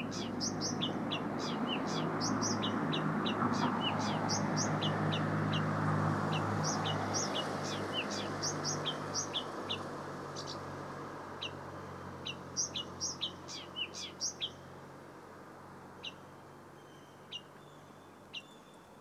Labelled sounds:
Blyth's Reed Warbler (Acrocephalus dumetorum)
- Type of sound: song